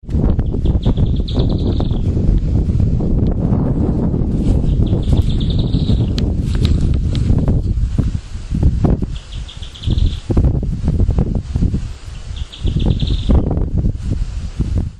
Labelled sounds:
Firewood-gatherer (Anumbius annumbi)
- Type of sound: call
- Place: Banhado do Maçarico region, Rio Grande, Rio Grande do Sul, Brazil
- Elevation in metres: 9
- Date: 2011-06-18 16:00
- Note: After playback; in eucalyptus grove in grassland